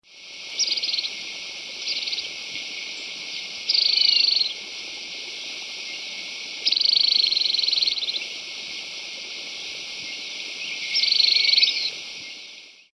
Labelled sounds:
Tufted Tit-Tyrant (Anairetes parulus)
- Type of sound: call
- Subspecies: aequatorialis
- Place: Pichincha: 2 km E of Calacalí, Ecuador
- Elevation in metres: 2900